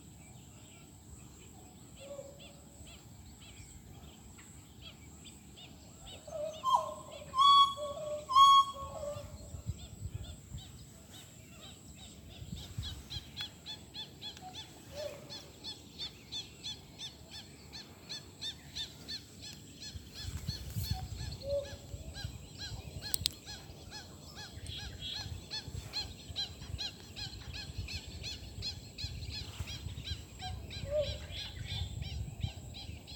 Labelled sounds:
Black Butcherbird (Melloria quoyi)
- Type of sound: song